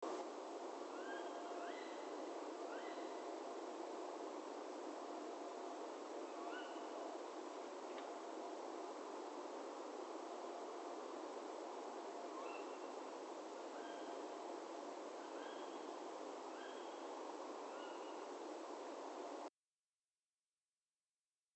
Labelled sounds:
Tawny Owl (Strix aluco)
- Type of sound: call
- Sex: female
- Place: augsburg-siebentischwald-ehem. behringer hof, Germany
- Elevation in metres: 500
- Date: 2016-10-15 01:00
- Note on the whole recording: in mixed forest -- this "sound was trapped-session" ...i tried to record "flight calls" -- i fastend some days, for this my 'sennheisser ME 67' >upright < 4 m high.. in a snag-tree. -- all other "non-flight-call" birds were perched also very close to the recorder. >> ...sorry, the sounds of these 'perched birds are even so rather poor', cause the sennheisser ME 67 has pick-up pattern "super-cardioid/lobe"